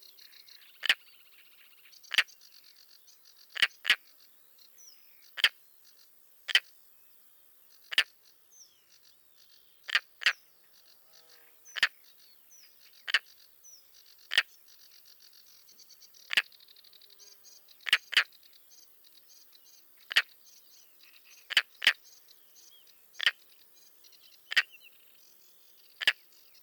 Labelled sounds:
European Roller (Coracias garrulus)
- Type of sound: call